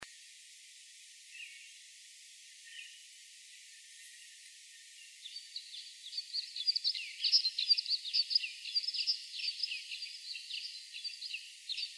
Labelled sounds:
Black-winged Snowfinch (Montifringilla adamsi)
- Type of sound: call
- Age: adult
- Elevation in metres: 4700
- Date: 2023-06-15 08:00
- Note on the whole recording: A flock was feeding nearby